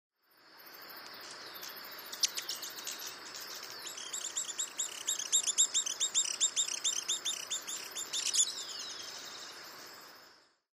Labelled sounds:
Shining-green Hummingbird (Chrysuronia goudoti)
- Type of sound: call
- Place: El Encanto Lodge, Palestina, Huila, Colombia
- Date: 2021-11-14 17:00